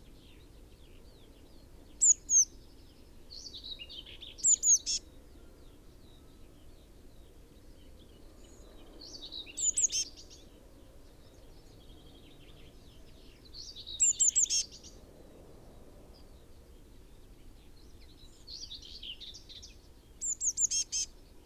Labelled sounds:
Eurasian Blue Tit (Cyanistes caeruleus)
- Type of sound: call